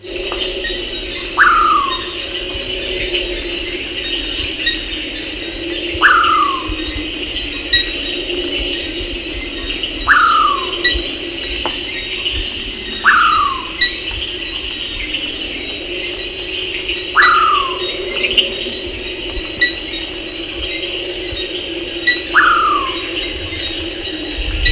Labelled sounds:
Ocellated Poorwill (Nyctiphrynus ocellatus)
- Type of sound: call
- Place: Cocha Cashu Biological Station, Manu National Park, Peru
- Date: 2001-09-21
- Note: series of loud crisp calls. Habitat: Evergreen lowland forest, Flood plain forest. Ref: CC10A462